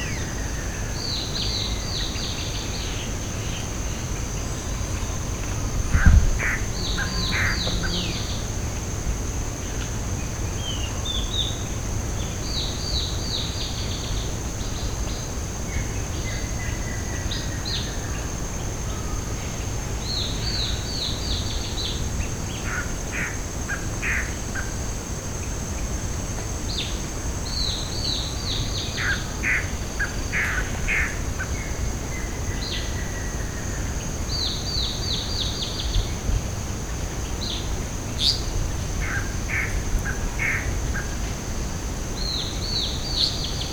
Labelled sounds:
Grey Antbird (Cercomacra cinerascens)
- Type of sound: song